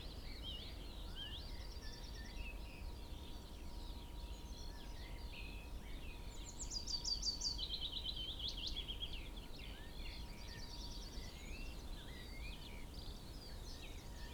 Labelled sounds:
Willow Warbler (Phylloscopus trochilus)
- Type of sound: song